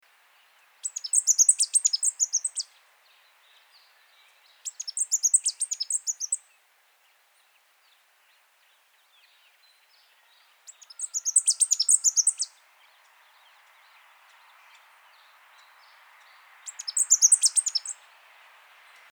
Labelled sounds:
Cinnamon-tailed Sparrow (Peucaea sumichrasti)
- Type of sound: song
- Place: Oaxaca: West of Tehuantepec, Mexico
- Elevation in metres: 110
- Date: 2015-03-24 06:55
- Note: same bird as XC274349, XC274371